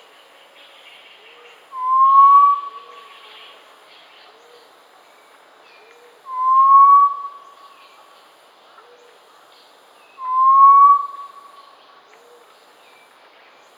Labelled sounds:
Hill Partridge (Arborophila torqueola)
- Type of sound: song